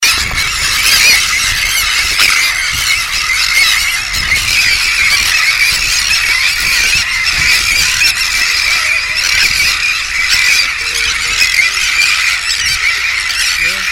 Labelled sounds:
Sandwich Tern (Thalasseus sandvicensis)
- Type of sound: alarm call, begging call, call
- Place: Inner Farne, United Kingdom
- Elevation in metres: 0
- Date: 2014-06-30 14:00
- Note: at a colony